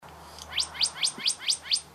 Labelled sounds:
Tit-like Dacnis (Xenodacnis parina)
- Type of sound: song
- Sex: male
- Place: Azuay, Ecuador
- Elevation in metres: 4000
- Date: 2014-10-29 09:00